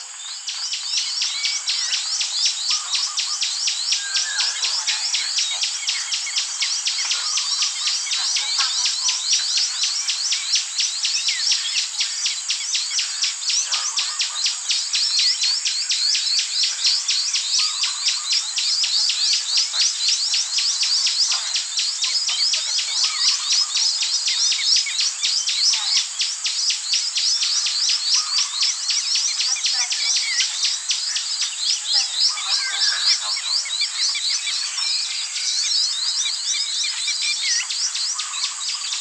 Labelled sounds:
Javan Munia (Lonchura leucogastroides)
- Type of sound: begging
- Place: Kranji Marshes, Singapore
- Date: 2020-07-18 09:53
- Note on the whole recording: Several (three/four?) juveniles begging